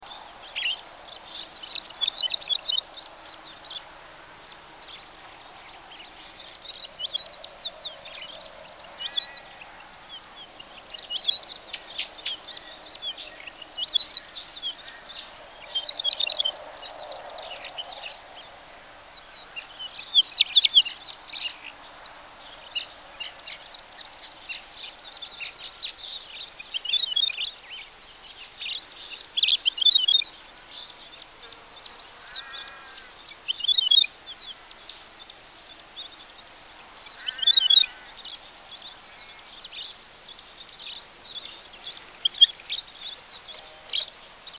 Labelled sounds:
Large-billed Lark (Galerida magnirostris)
- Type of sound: song
- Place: Agulhas Plains, Western Cape, South Africa
- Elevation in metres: 110
- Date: 2018-12-11 05:26